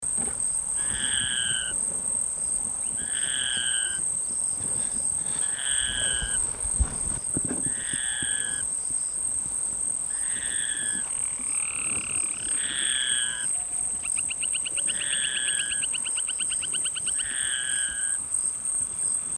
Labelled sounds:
Ocellated Crake (Micropygia schomburgkii)
- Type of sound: call
- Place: Humaitá, Amazonas, Brazil
- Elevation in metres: 50
- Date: 2018-07-28 09:30